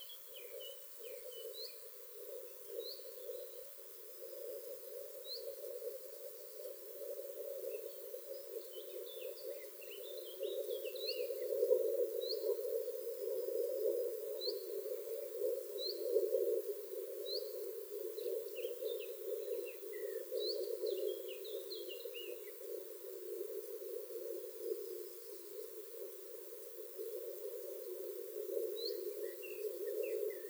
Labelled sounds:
Common Chiffchaff (Phylloscopus collybita)